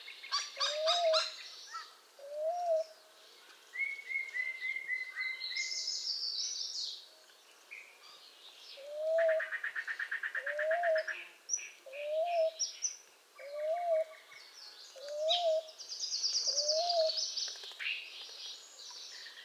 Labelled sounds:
Common Ground Dove (Columbina passerina)
- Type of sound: song